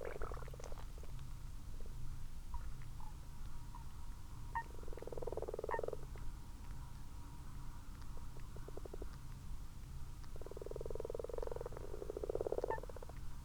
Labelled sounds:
Common Frog (Rana temporaria)
- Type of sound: advertisement call